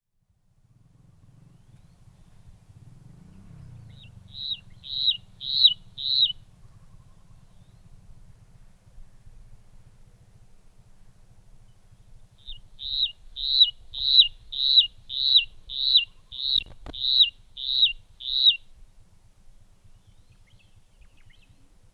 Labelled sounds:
Javan Bush Warbler (Locustella montis)
- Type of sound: song
- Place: Gunung Ijen, Indonesia
- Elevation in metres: 1900
- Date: 2016-11-03 08:30